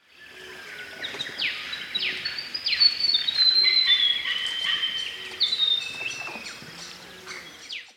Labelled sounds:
White-throated Gerygone (Gerygone olivacea)
- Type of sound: song
- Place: Dunn's Swamp, near Rylstone, NSW, Australia
- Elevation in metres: 650
- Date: 2014-11-04 07:30